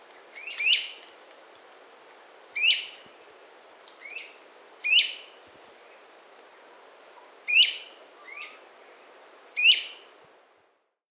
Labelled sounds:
Great Crested Flycatcher (Myiarchus crinitus)
- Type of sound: call
- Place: Ecoparque Los Besotes, Valledupar, Cesar, Colombia
- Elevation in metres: 900
- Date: 2018-12-08 09:00